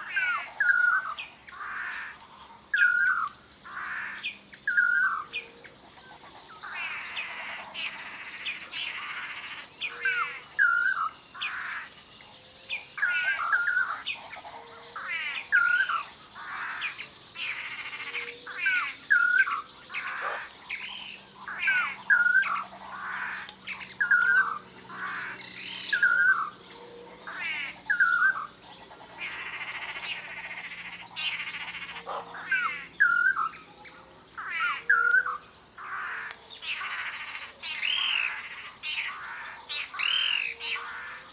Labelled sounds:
Lance-tailed Manakin (Chiroxiphia lanceolata)